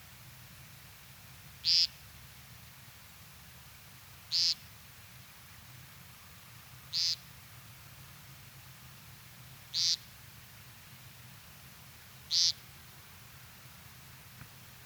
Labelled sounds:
American Woodcock (Scolopax minor)
- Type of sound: call